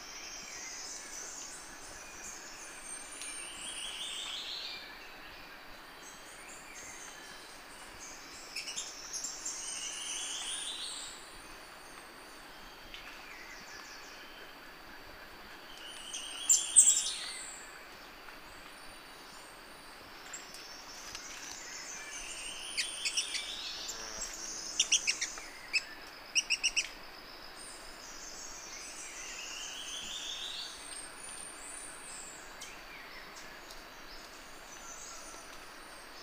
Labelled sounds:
Roraiman Flycatcher (Myiophobus roraimae)